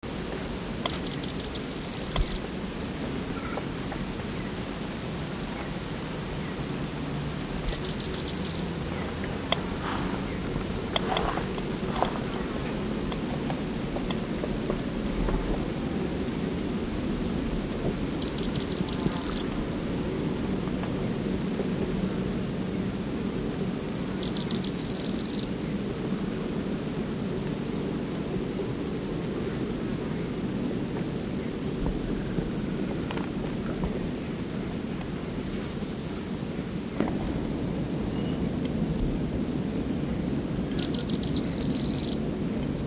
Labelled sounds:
White-bellied Tyrannulet (Serpophaga munda)
- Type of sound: song
- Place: Lomas de Arena, Santa Cruz, Bolivia
- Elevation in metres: 350
- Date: 1999-07-18
- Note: Not seen. In shrubland